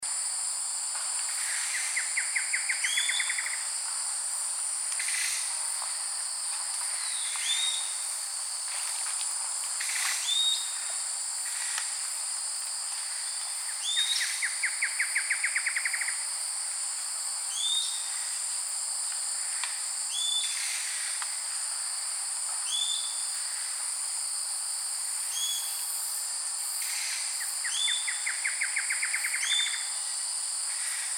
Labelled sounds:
Dugand's Antwren (Herpsilochmus dugandi)
- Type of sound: song
- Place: Sacha Lodge, Sucumbios, Ecuador
- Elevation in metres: 250
- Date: 2009-02-26 12:20
- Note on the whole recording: Response to playback from unseen bird high in canopy (20-25m up) in humid transitional forest